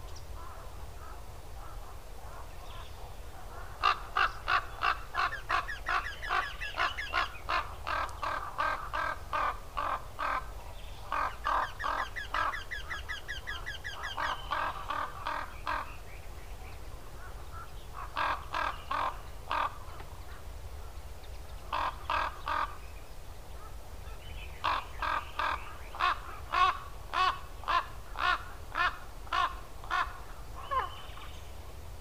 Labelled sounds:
Northern Raven (Corvus corax)
- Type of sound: song